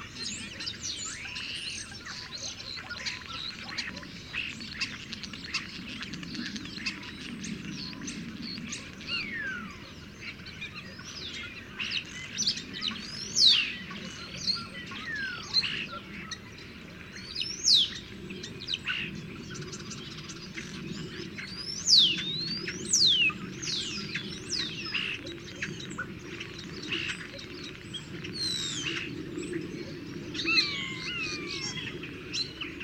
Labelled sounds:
Common Starling (Sturnus vulgaris)